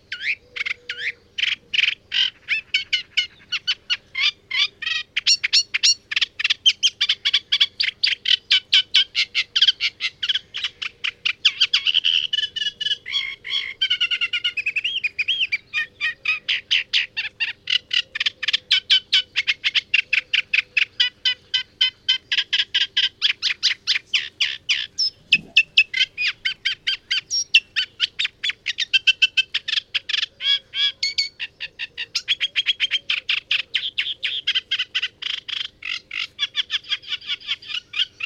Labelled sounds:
Eurasian Reed Warbler (Acrocephalus scirpaceus)
- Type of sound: song